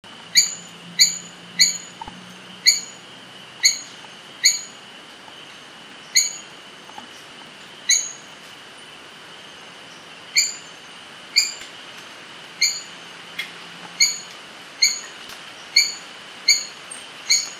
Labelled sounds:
White-bellied Tody-Tyrant (Hemitriccus griseipectus)
- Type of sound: call, song
- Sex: male
- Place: Estação Ecológica de Caetés, Paulista, State of Pernambuco, Brazil
- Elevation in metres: 20
- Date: 2018-08-03 8:52